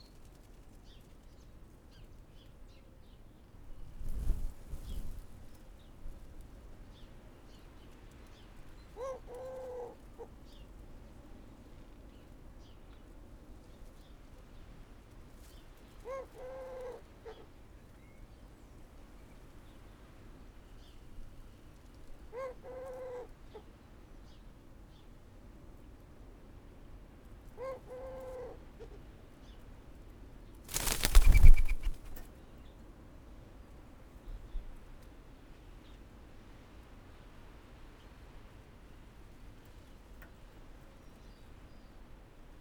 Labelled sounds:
Eurasian Collared Dove (Streptopelia decaocto)